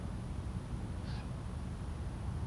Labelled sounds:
Common Snipe (Gallinago gallinago)
- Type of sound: flight call
- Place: Arnhem, Arnhem, Gelderland, Netherlands
- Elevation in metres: 10
- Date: 2015-10-01 06:20